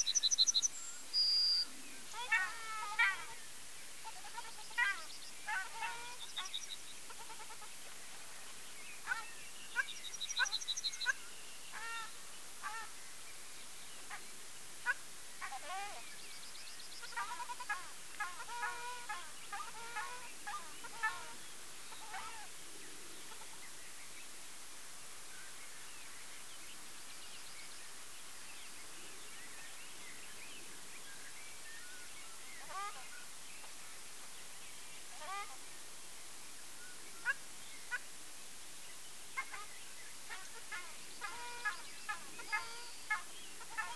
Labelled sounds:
Ruddy Shelduck (Tadorna ferruginea)